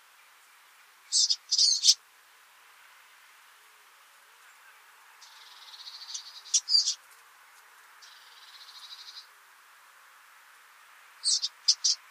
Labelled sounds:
Eurasian Blackcap (Sylvia atricapilla)